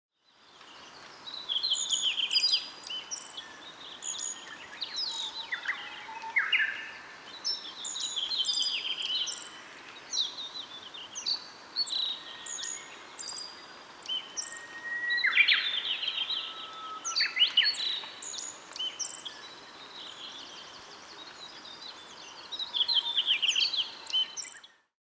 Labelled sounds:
Red-flanked Bluetail (Tarsiger cyanurus)